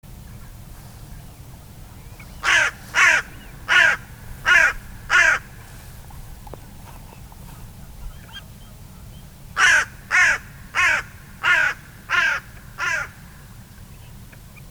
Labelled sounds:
Hooded Crow (Corvus cornix)
- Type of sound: call
- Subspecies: sharpii
- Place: Khromtau District, Aktobe, Kazakhstan
- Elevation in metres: 260
- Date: 2014-04-27 19:30